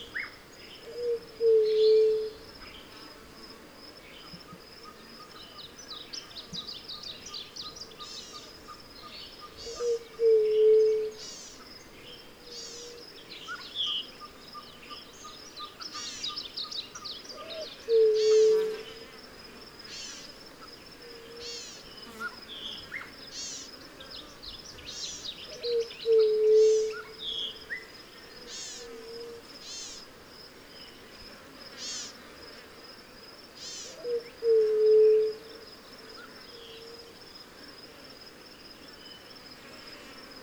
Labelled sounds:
White-tipped Dove (Leptotila verreauxi)
- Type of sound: song